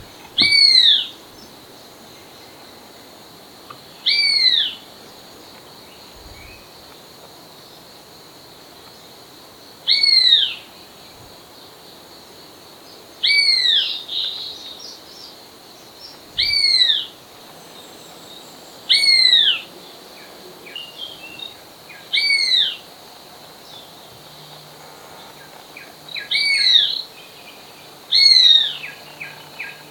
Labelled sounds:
Black-and-yellow Broadbill (Eurylaimus ochromalus)
- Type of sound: call
- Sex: male
- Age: adult
- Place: Kledang Saiong Forest Eco Park (near Ipoh), Perak, Malaysia
- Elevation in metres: 110
- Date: 2022-07-18 07:50
- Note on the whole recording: On 18th July 2022 at the Kledang Saiong Forest Reserve, Ipoh, Perak, Malaysia, I observed an adult male, at 7.50am, making these less common “screeching mew” (Wells 2007) calls . I only saw a single bird that was moving from branch to branch, high in the canopy, only making the screeching mew calls (no advertising calls). The bird was very vocal for about 5 minutes. There were no wing displays or feeding behaviour seen. Calls were made 3-5 seconds apart (often 2-3 seconds apart), lasting 0.75 seconds and had both high and low frequency components